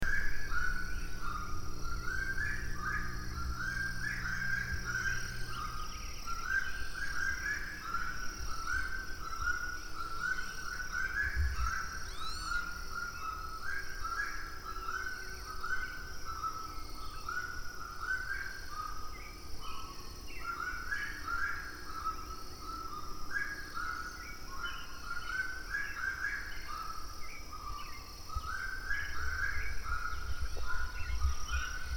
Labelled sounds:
Slaty-breasted Wood Rail (Aramides saracura)
- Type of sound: song
- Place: Forestal Belga (Cruce Caballero), San Pedro, Misiones, Argentina
- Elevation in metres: 420
- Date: 2019-10-20 10:00